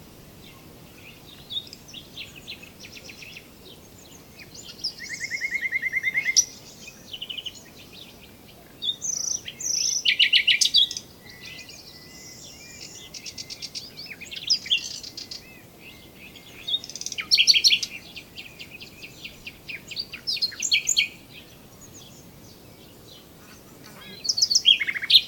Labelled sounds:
Common Nightingale (Luscinia megarhynchos)
- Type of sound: song
- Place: Tierra de Trujillo (near Madroñera), Cáceres, Extremadura, Spain
- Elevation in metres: 700
- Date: 2017-05-26 19:15
- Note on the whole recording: Same bird as XC372383, Different bird as XC372381